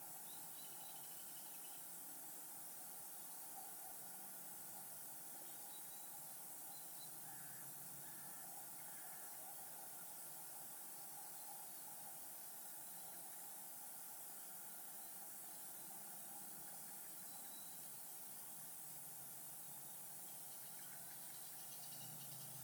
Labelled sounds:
Common Blackbird (Turdus merula)
- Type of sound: call
- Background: Rook (Corvus frugilegus)
- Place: Bobingen / Schwettinger -in Bayern, Germany
- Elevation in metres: 516
- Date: 2021-12-26